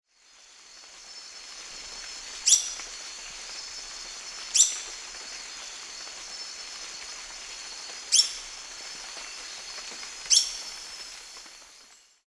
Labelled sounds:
Scaly-throated Leaftosser (Sclerurus guatemalensis)
- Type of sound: call
- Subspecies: salvini
- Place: Esmeraldas: Gualpi de Ónzole, Río Ónzole, Ecuador
- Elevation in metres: 60
- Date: 1999-08-15